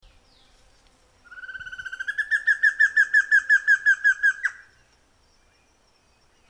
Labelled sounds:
Giant Antshrike (Batara cinerea)
- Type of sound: song
- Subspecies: cinerea
- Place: San Pedro, Argentina
- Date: 2009-10-09 13:00
- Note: no playback